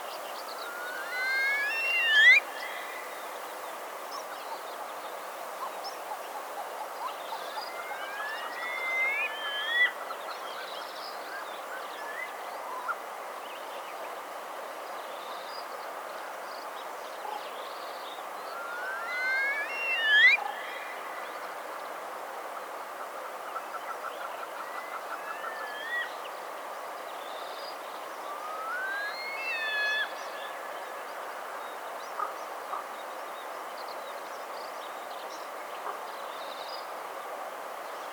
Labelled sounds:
Altai Snowcock (Tetraogallus altaicus)